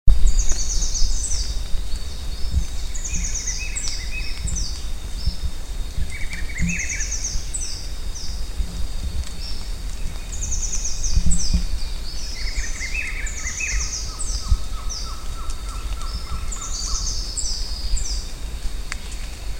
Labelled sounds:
Guira Tanager (Hemithraupis guira)
- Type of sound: song
- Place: Monte Alegre, Telêmaco Borba, Paraná, Brazil
- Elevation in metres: 850
- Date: 2011-10-20 06:30
- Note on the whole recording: FNJV 29445 - Casa da Floresta